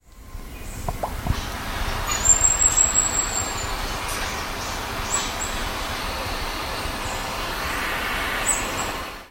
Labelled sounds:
Red-banded Fruiteater (Pipreola whitelyi)
- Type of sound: call
- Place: La Escalera, Bolívar, Venezuela
- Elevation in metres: 1400
- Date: 2015-04-12 00:00